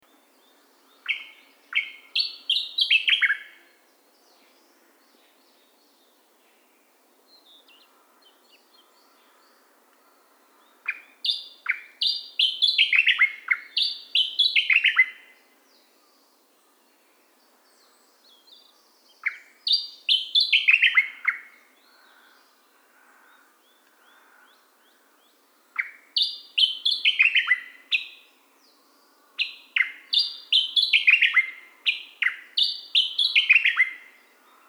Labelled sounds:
Sakhalin Grasshopper Warbler (Helopsaltes amnicola)
- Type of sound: song
- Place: Lake Furen (site 3) Hokkaido, Japan
- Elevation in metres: 20
- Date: 2013-06-23 05:23
- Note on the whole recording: In the understory of deciduous woodland. Same bird as XC155642, XC155643, XC155644, XC155645